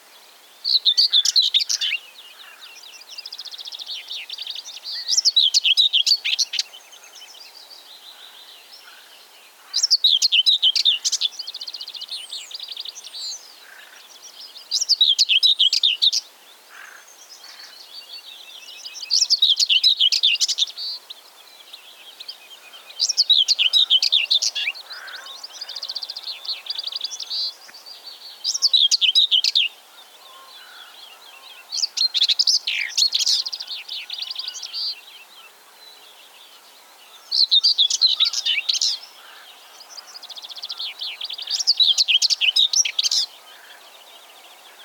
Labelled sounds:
Common Whitethroat (Curruca communis)
- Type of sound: song
- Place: De Zoom - Kalmthoutse Heide (near Kalmthout), Antwerpen, Vlaanderen, Belgium
- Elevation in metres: 30
- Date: 2019-05-17 00:00